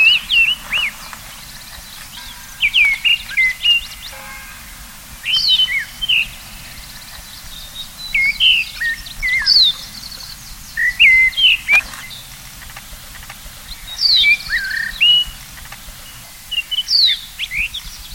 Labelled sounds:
Chinese Thrush (Turdus mupinensis)
- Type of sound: song